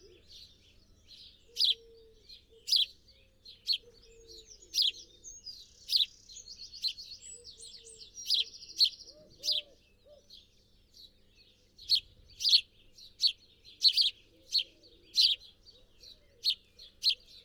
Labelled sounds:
House Sparrow (Passer domesticus)
- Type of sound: call